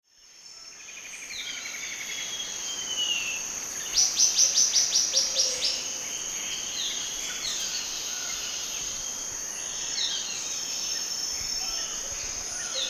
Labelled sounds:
Plain Xenops (Xenops minutus)
- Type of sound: song
- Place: Mont Itoupé, French Guiana
- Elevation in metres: 750
- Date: 2010-10-08
- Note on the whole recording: song at dawn in a mixed flock